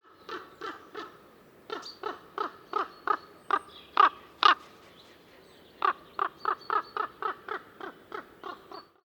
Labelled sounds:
Northern Raven (Corvus corax)
- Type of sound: alarm call, flight call
- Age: adult
- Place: Kielder Forest, Northumberland, England, United Kingdom
- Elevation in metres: 200
- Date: 2006-04-23 09:00
- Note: alarm call near nest with young